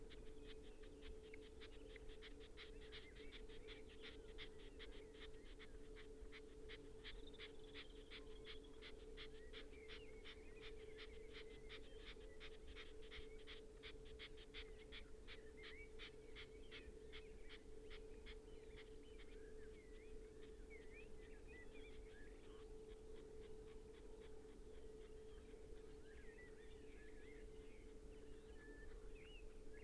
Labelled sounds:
Red-legged Partridge (Alectoris rufa)
- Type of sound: call
- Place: Ryedale District, (near Helperthorpe), North Yorkshire, England, United Kingdom
- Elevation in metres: 80
- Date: 2019-04-14 05:12